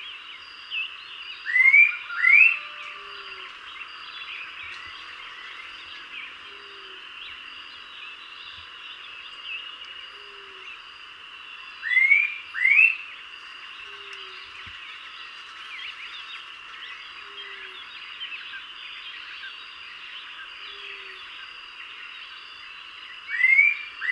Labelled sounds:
Santa Marta Antpitta (Grallaria bangsi)
- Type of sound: song